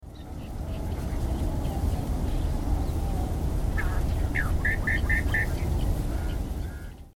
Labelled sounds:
Greater Swamp Warbler (Acrocephalus rufescens)
- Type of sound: call
- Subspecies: senegalensis
- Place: Technopôle, Dakar, Senegal
- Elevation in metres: 1
- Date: 2013-01-13 10:30
- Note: call or short song phrase